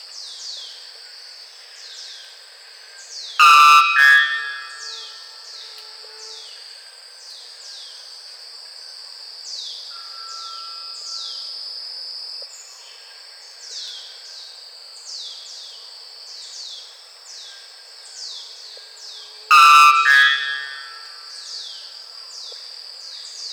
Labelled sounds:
White Bellbird (Procnias albus)
- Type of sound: song